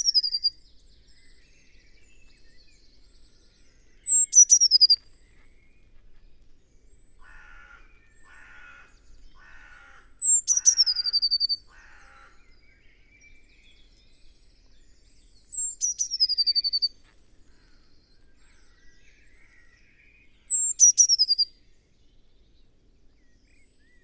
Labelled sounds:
Eurasian Blue Tit (Cyanistes caeruleus)